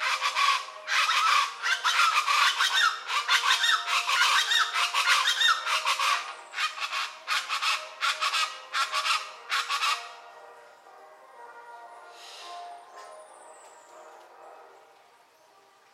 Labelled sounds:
Plain Chachalaca (Ortalis vetula)
- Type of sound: song